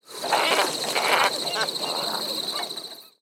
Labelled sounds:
Glossy Ibis (Plegadis falcinellus)
- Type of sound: call
- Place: Karumba, Carpentaria Shire, Queensland, Australia
- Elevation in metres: 0
- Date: 2022-02-03 08:30